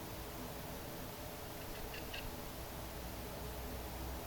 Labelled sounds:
Fieldfare (Turdus pilaris)
- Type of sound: nocturnal flight call
- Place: Great Britain (near Ashton-in-Makerfield), Greater Manchester, England, United Kingdom
- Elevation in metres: 50
- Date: 2021-03-23 02:28
- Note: recorded on unattended Olympus LS-P4 in suburban garden